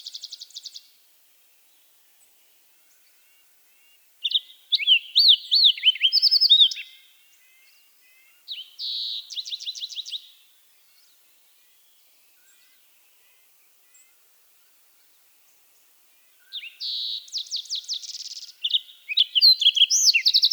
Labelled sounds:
Green-tailed Towhee (Pipilo chlorurus)
- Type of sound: song